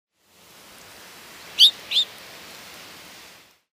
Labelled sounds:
Brown-capped Rosy Finch (Leucosticte australis)
- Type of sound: call
- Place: Sandia Crest, Bernalillo County, New Mexico, United States
- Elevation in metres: 3200
- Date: 2013-01-28 07:35
- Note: at bird feeders